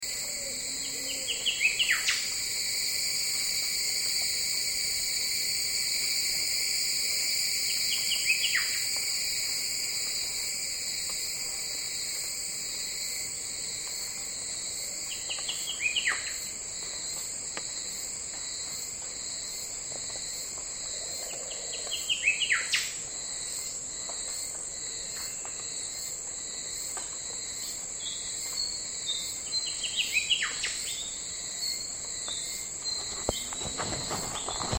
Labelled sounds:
Melanesian Whistler (Pachycephala chlorura)
- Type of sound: call, song
- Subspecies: intacta
- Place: Loru, Espiritu Santo, Vanuatu
- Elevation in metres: 30
- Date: 2010-03-11